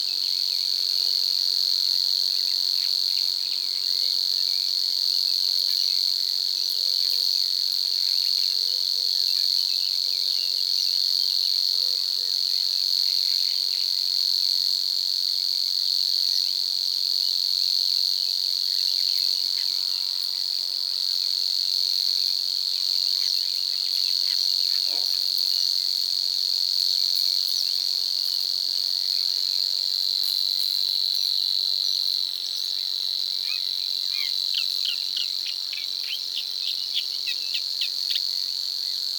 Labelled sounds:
Savi's Warbler (Locustella luscinioides)